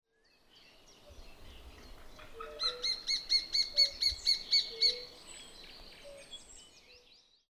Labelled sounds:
Lesser Spotted Woodpecker (Dryobates minor)
- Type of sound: call
- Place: Dojlidy Ponds, Białystok, Podlaskie Voivodeship, Poland
- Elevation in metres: 140
- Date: 2016-05-02 11:00
- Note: habitat: forest near fish ponds